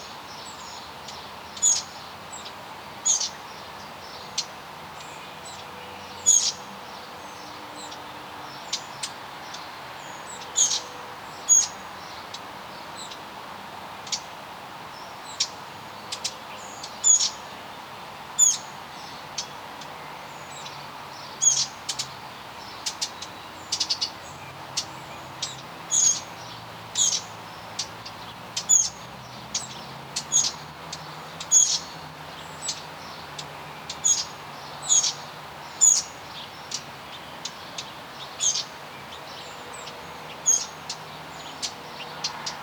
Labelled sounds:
Eurasian Blackcap (Sylvia atricapilla)
- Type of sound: begging call